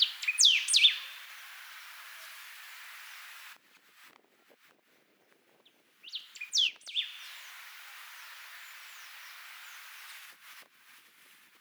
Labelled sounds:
Golden-billed Saltator (Saltator aurantiirostris)
- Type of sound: song